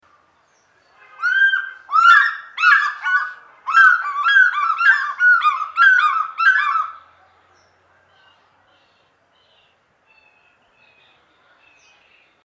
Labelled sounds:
African Fish Eagle (Haliaeetus vocifer)
- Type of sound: call
- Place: Amora Gedel Park, Awassa, Ethiopia
- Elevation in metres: 1700
- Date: 2015-12-23